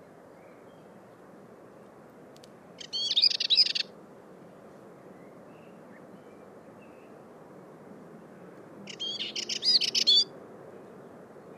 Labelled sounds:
Dartford Warbler (Curruca undata)
- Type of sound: song